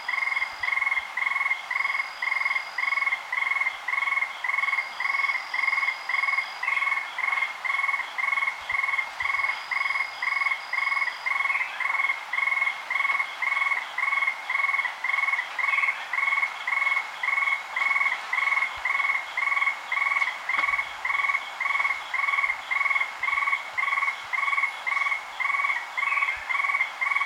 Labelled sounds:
Tatama Tapaculo (Scytalopus alvarezlopezi)
- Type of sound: song